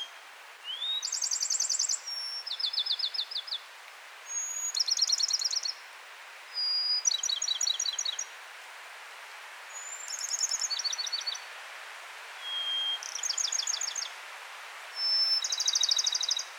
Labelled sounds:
Bachman's Sparrow (Peucaea aestivalis)